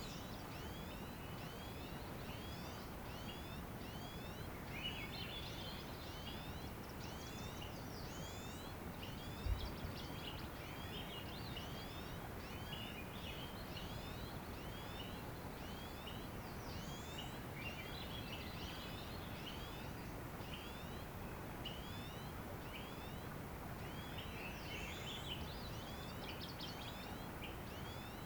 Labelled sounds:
Pine Siskin (Spinus pinus)
- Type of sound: call